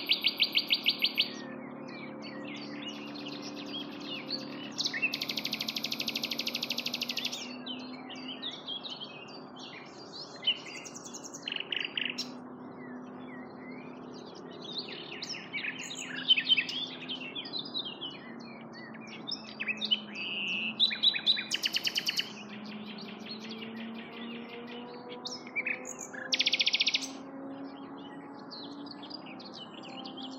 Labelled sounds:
Common Nightingale (Luscinia megarhynchos)
- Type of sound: song